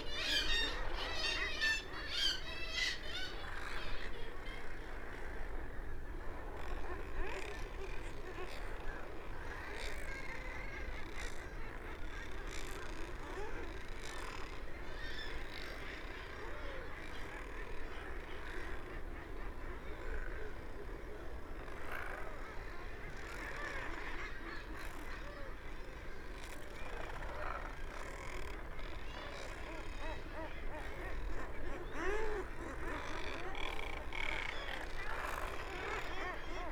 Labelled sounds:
Razorbill (Alca torda)
- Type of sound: call